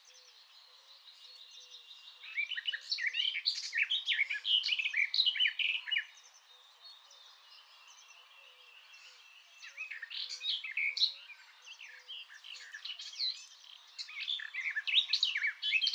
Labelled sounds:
Garden Warbler (Sylvia borin)
- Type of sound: song
- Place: Arrondissement du Blanc (near Mézières-en-Brenne), Indre, Centre-Val de Loire, site de Bellebouche, France
- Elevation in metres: 110
- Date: 2021-06-16 07:01